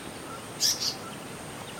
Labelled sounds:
Red-bellied Paradise Flycatcher (Terpsiphone rufiventer)
- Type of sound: call
- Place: Kataba1 (near Kafountine), Bignona, Ziguinchor Region, Senegal
- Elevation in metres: 0
- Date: 2023-12-12 10:00